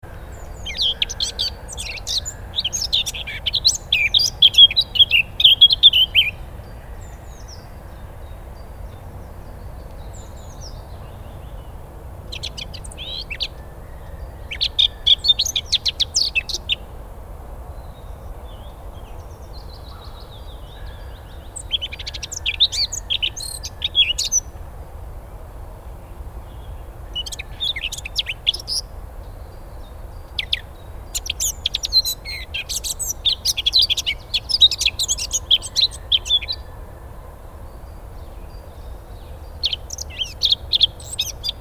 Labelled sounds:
Eurasian Blackcap (Sylvia atricapilla)
- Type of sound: song
- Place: Elsenburgerbos, Rijswijk, ZH, Netherlands
- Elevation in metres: 0
- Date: 2010-04-25 11:30